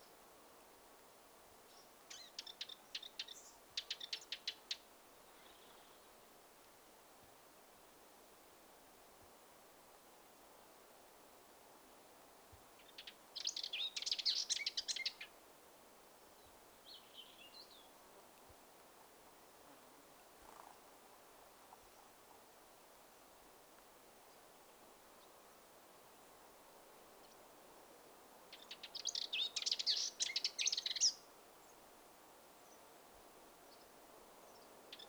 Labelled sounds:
Eastern Subalpine Warbler (Curruca cantillans)
- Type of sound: song